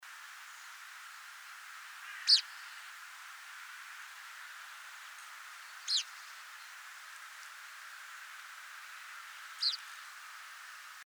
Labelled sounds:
Richard's Pipit (Anthus richardi)
- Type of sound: call, flight call, migration, migration call, sex uncertai
- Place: Gebrande Kamp, Milsbeek, Netherlands
- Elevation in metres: 10
- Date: 2020-10-31 09:37